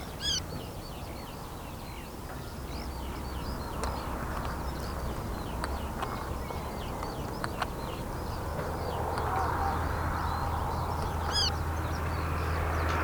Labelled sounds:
Pere David's Snowfinch (Pyrgilauda davidiana)
- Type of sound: call
- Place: QingHai Lake Qinghai province, China
- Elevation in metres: 3200
- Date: 2013-06-04 12:00